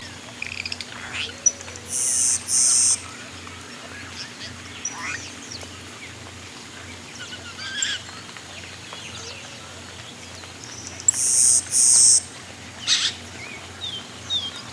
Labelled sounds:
Yellow-browed Sparrow (Ammodramus aurifrons)
- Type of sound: song
- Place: San Silvestre road, Barinas, Venezuela
- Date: 2000-08-03 16:00
- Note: ID certainty 100%. (Archiv. tape 115 side A track 48 seq. A)